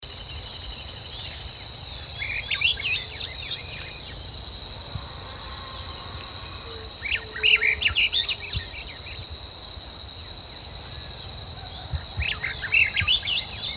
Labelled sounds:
Swainson's Thrush (Catharus ustulatus)
- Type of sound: call, dawn song
- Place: Salta: Vaqueros at Río Los Yacones, Argentina
- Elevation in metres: 1275
- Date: 2017-02-20 07:10
- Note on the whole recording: Not seen, but I don't know what else it could be. Singing from large tree near dry river bed